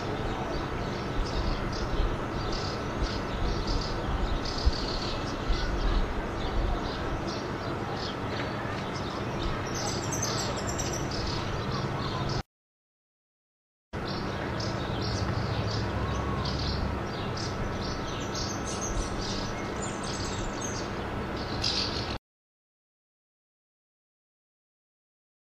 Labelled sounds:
Little Swift (Apus affinis)
- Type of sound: flight call